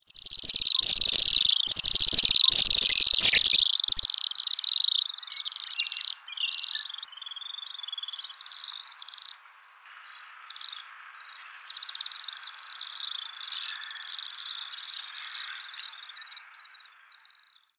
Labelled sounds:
Little Swift (Apus affinis)
- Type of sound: call
- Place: Klerksdorp (near Orkney), Southern DC, North West, South Africa
- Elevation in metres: 1300
- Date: 2019-08-25 08:30
- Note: Just returned for spring. At deserted mine head shaft